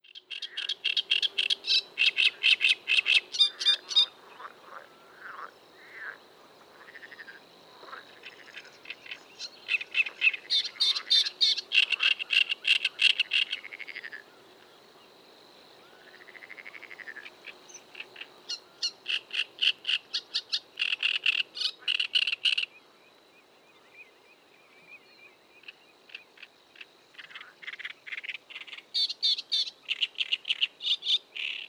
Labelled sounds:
Great Reed Warbler (Acrocephalus arundinaceus)
- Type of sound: song
- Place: Piirumi, Häädemeeste Parish, Pärnu maakond, Estonia
- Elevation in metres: 0
- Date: 2022-06-23 08:00